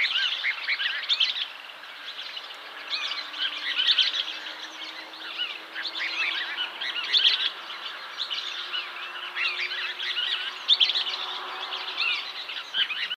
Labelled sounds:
Cassin's Kingbird (Tyrannus vociferans)
- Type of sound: dawn song